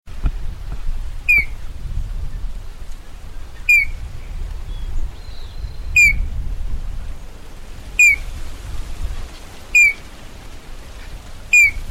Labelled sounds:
Collared Crescentchest (Melanopareia torquata)
- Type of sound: song
- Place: Leopoldo de Bulhões, Goiás., Brazil
- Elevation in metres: 1
- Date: 2009-09-06 08:00
- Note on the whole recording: Espécie vocalizando dentro de touceira de coqueirinho-do-campo(Butia archeri) reserva de cerrado próximo ao lixão da cidade de Leopoldo de Bulhões (vergonhoso procedimento de administração pública)